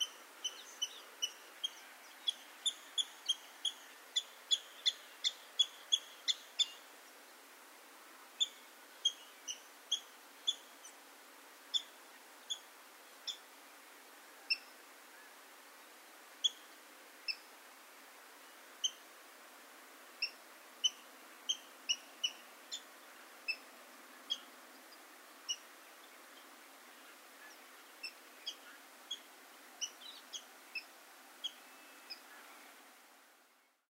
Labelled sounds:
Water Rail (Rallus aquaticus)
- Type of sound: call